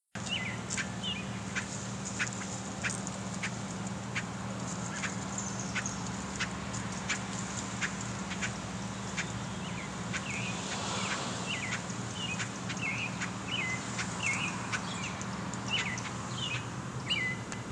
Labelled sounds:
Grey Catbird (Dumetella carolinensis)
- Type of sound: call
- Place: Millbury, Worcester, Massachusetts, United States
- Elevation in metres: 120
- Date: 2013-06-19 20:00
- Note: 1 of two Gray Catbirds. Sounded like a communication call and not sure I've ever heard these birds calling like this before